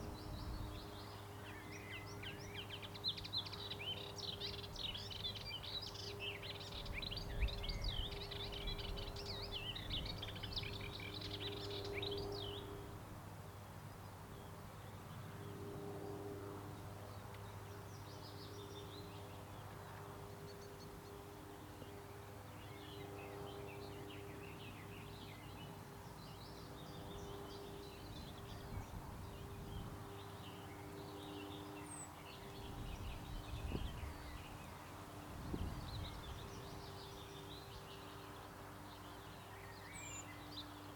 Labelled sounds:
Melodious Warbler (Hippolais polyglotta)
- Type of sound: song